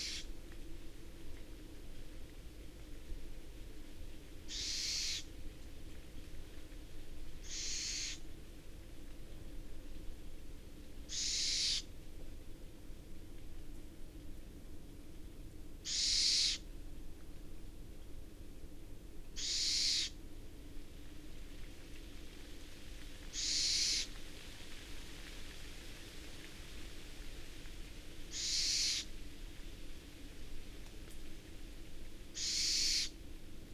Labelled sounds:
Little Owl (Athene noctua)
- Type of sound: call